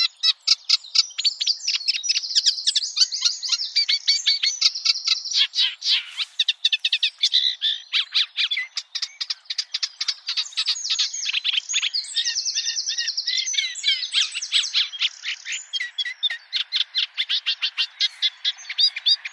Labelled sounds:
Eurasian Reed Warbler (Acrocephalus scirpaceus)
- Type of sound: song